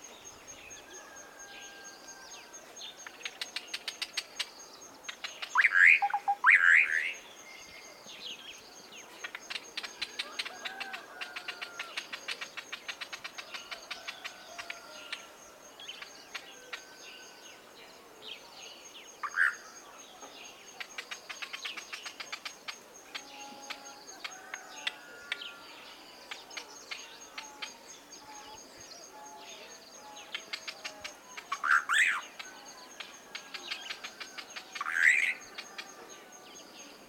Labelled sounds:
Slate-colored Boubou (Laniarius funebris)